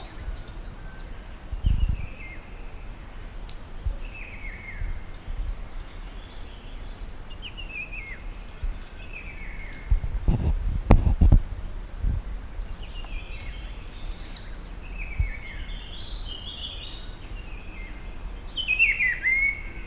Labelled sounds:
Black-billed Peppershrike (Cyclarhis nigrirostris)